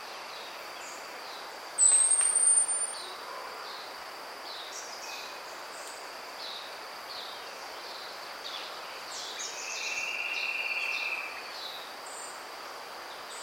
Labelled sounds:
Timor Stubtail (Urosphena subulata)
- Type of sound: call, song
- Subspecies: advena
- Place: Mt Waiwuli near Letwurung, East Babar, Maluku Barat Daya, Maluku, Indonesia
- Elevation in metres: 240
- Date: 2011-08-13 08:30